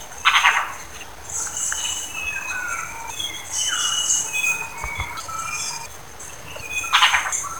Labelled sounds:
Red-bearded Bee-eater (Nyctyornis amictus)
- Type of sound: song
- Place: Johor (near Mersing), Johor, Malaysia
- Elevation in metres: 0
- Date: 2017-08-19 10:56